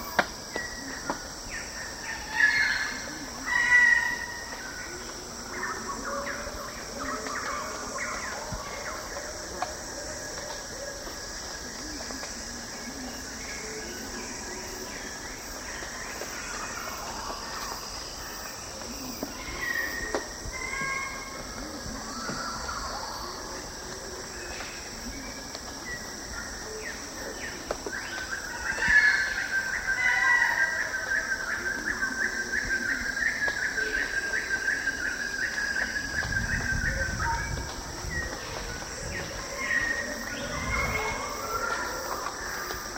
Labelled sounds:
New Guinea Scrubfowl (Megapodius decollatus)
- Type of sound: song